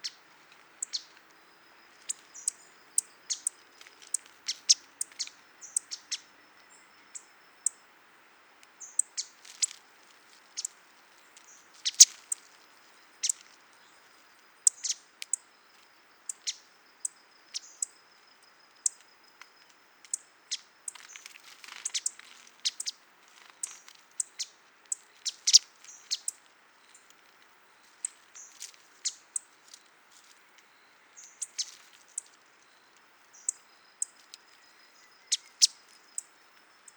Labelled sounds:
Buff-throated Warbling Finch (Microspingus lateralis)
- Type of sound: call